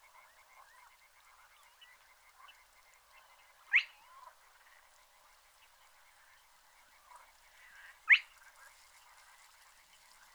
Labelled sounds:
Spotted Crake (Porzana porzana)
- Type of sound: song